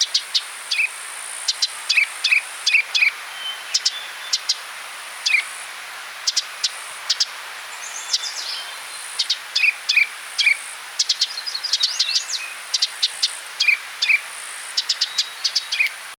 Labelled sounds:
Ruby-crowned Kinglet (Corthylio calendula)